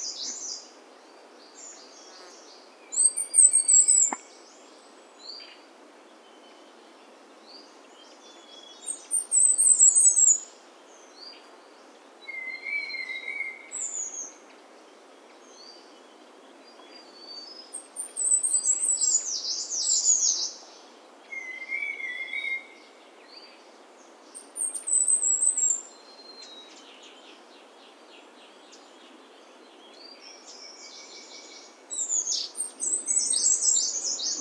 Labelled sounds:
Chestnut-crowned Warbler (Phylloscopus castaniceps)
- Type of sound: song